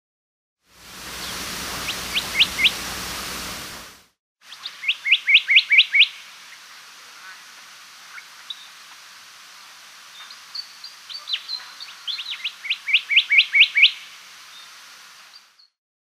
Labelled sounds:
Black-headed Whistler (Pachycephala monacha)
- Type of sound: song
- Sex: male
- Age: adult
- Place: Tari village, Southern Highlands, Papua New Guinea
- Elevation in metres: 1700
- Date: 1993-10-05 09:15